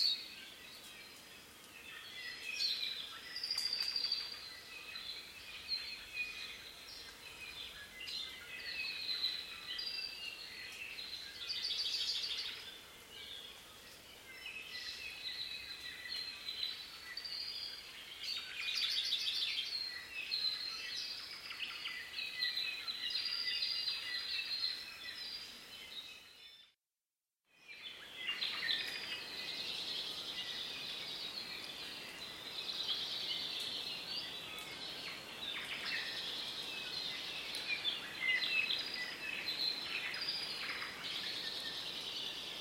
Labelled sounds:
Hawaii Creeper (Loxops mana)